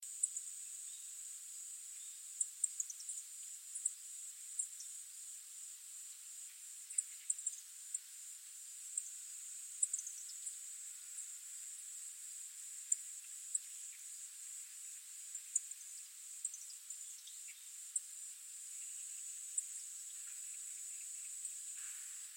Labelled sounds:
Yellow-throated Bunting (Emberiza elegans)
- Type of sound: call
- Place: Pohang-si, Gyeongsangbuk-do, South Korea
- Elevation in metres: 50
- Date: 2014-10-18 09:00